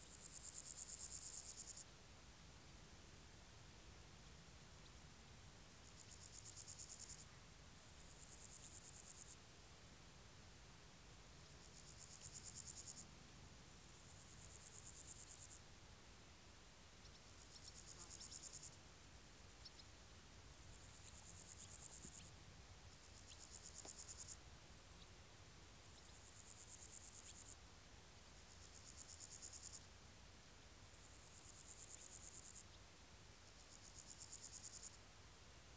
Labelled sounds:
Meadow Grasshopper (Pseudochorthippus parallelus)